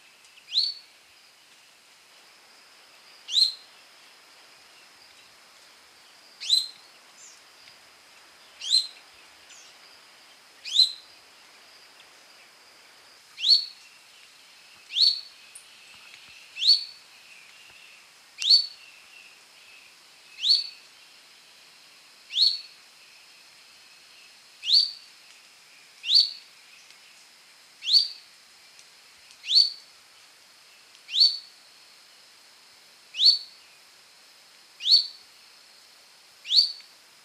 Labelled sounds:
Yellow-olive Flatbill (Tolmomyias sulphurescens)
- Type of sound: call